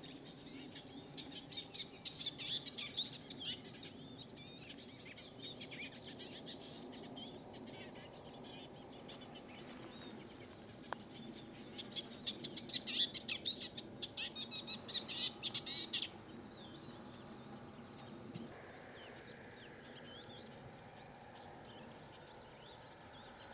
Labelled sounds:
Western Olivaceous Warbler (Iduna opaca)